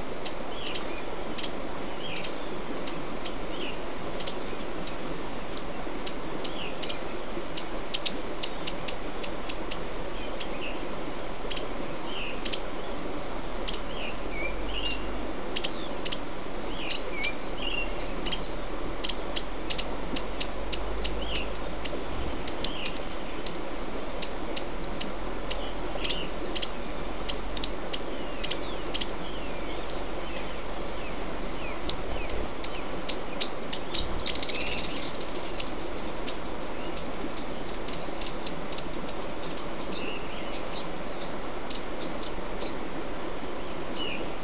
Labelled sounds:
Dark-bellied Cinclodes (Cinclodes patagonicus)
- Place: Estero Angachilla, Valdivia., Chile
- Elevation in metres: 10
- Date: 2023-01-05 06:00